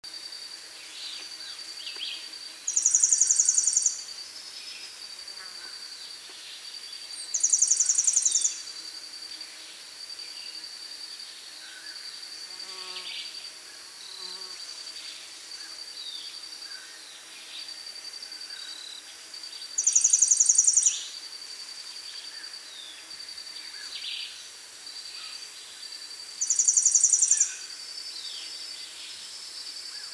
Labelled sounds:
Temminck's Seedeater (Sporophila falcirostris)
- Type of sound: song
- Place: Intervales State Park. Carmo road, Brazil
- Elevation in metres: 900
- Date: 2003-02-12 08:22
- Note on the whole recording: humid forest - natural and afer playback